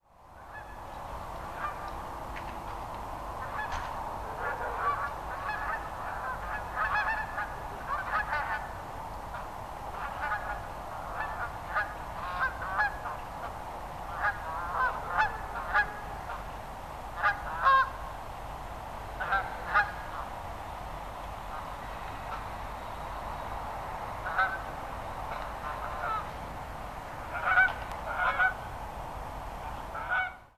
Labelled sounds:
Canada Goose (Branta canadensis)
- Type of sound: nocturnal flight call
- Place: Arrondissement d'Orléans (near Chécy), Loiret, Centre-Val de Loire, France
- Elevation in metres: 110
- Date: 2023-12-17 20:00